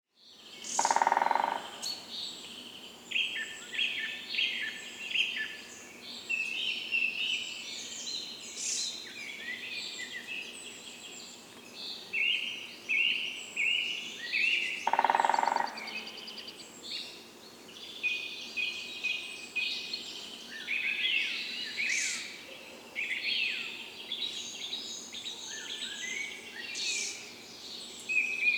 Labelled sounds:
Great Spotted Woodpecker (Dendrocopos major)
- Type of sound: drumming
- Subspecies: poelzami
- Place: Ziarat, Golestan Province, Iran
- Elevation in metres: 1200
- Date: 2022-04-27 06:25